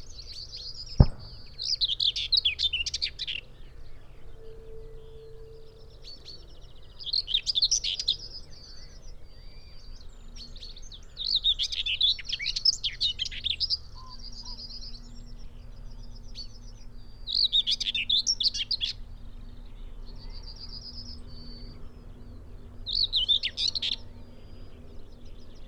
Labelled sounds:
Common Whitethroat (Curruca communis)
- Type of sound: song